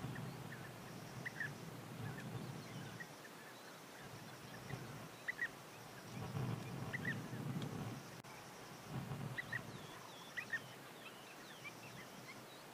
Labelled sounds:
European Bee-eater (Merops apiaster)